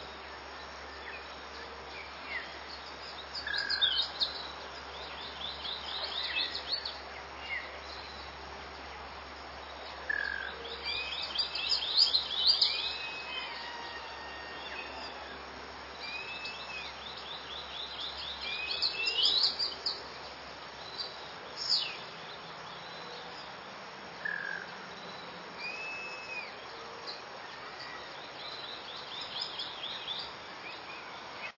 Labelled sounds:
Slaty-headed Tody-Flycatcher (Poecilotriccus sylvia)
- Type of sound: call